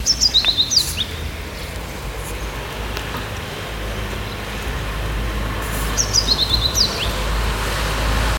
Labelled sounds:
Loten's Sunbird (Cinnyris lotenius)
- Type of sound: song
- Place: Vythiry (near Pookode), Wayanad, Kerala, India
- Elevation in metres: 850
- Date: 2019-08-31 13:00
- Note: Song by a male bird. Recorded by Yu Yureka2/RecForge II/Ocenaudio